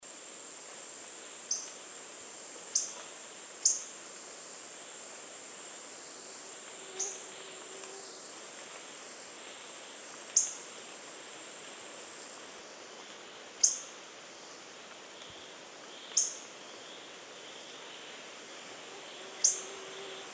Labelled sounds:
Slate-colored Grosbeak (Saltator grossus)
- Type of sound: call
- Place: Rio Chandless, Parque Estadual Chandless, Manoel Urbano, Acre, Brazil
- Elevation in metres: 190
- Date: 2008-02-16 13:01
- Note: DCB 602-7a